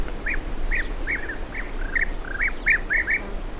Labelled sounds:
European Bee-eater (Merops apiaster)
- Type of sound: call, flight call
- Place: Lower Moors, St Mary's, Isles of Scilly, England, United Kingdom
- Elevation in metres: 10
- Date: 2023-07-02 14:00